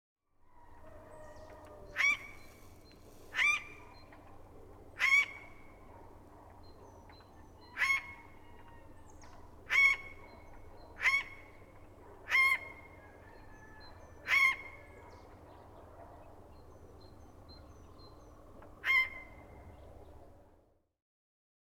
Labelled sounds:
Eurasian Jay (Garrulus glandarius)
- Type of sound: alarm call, imitation
- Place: Konstancin-Jeziorna (near Parcela-Obory), Piaseczno County, Masovian Voivodeship, Poland
- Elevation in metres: 90
- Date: 2013-03-17 11:30
- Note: The bird have seen me, then hid in trees and started to call using Common Buzzard "hijjjee" call. After several calls, it stopped for a while and then shouted in this way